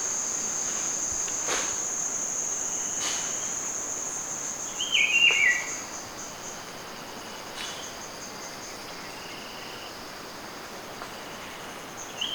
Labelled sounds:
Black-billed Peppershrike (Cyclarhis nigrirostris)
- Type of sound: song